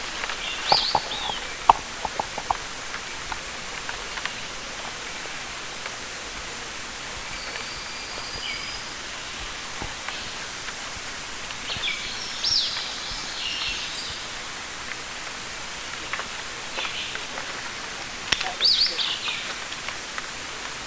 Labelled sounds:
Caribbean Elaenia (Elaenia martinica)
- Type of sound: song
- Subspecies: martinica
- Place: Quilesse Forest Reserve, west of Micoud, St. Lucia, St Lucia
- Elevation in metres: 270
- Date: 1994-04-25